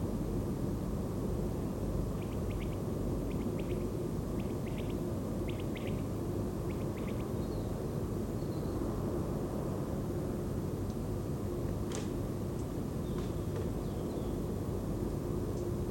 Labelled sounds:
Common Quail (Coturnix coturnix)
- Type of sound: flight call, nocturnal flight call, song
- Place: Chesterton, Cambridge, United Kingdom
- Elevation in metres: 10
- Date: 2019-06-24 02:51
- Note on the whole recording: Bird singing in flight, recorded passively